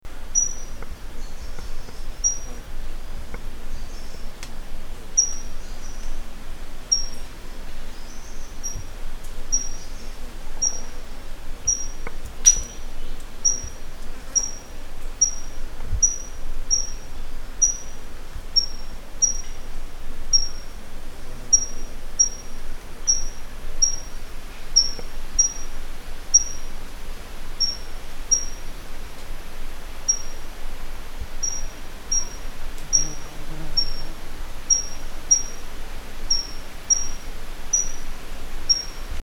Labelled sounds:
Pale-legged Leaf Warbler (Phylloscopus tenellipes)
- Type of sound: call
- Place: Seima Biodiversity Conservation Area - trails behind HQ, Cambodia
- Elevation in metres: 150
- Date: 2012-03-17 11:30